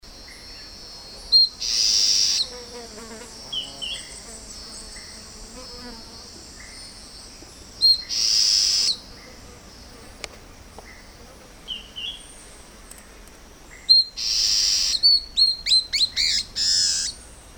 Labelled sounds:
Ochre-rumped Antbird (Drymophila ochropyga)
- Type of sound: song
- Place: Tapiraí, São Paulo, Brazil
- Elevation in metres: 950
- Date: 2009-12-29 07:36